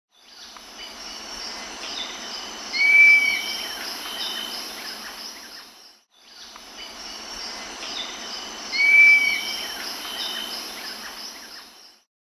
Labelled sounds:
Rufous Mourner (Rhytipterna holerythra)
- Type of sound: call
- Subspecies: rosenbergi
- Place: Esmeraldas: Playa de Oro, village and vicinity, Río Santiago, Ecuador
- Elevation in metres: 260
- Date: 1997-05-06